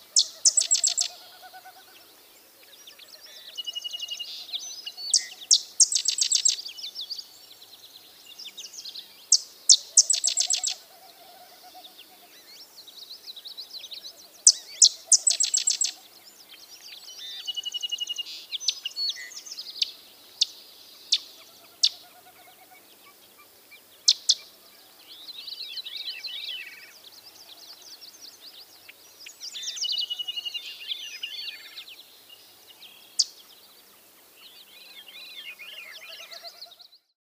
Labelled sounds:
Sedge Wren (Cistothorus stellaris)